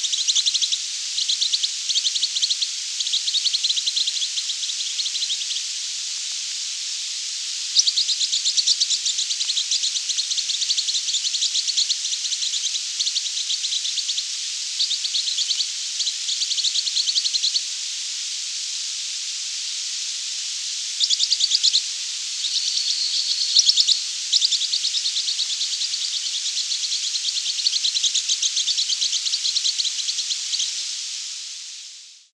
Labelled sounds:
Plain-mantled Tit-Spinetail (Leptasthenura aegithaloides)
- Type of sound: song